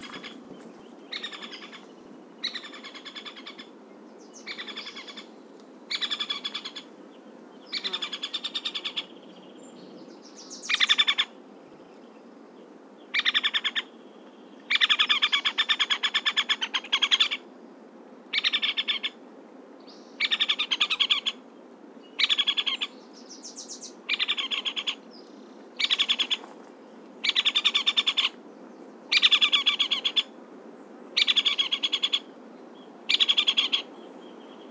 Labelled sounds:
Hairy Woodpecker (Leuconotopicus villosus)
- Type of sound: call